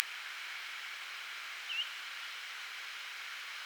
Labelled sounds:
Spotted Redshank (Tringa erythropus)
- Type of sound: nocturnal flight call
- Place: Bremerhaven, Bremen, Germany
- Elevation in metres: 10
- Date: 2022-10-03 23:00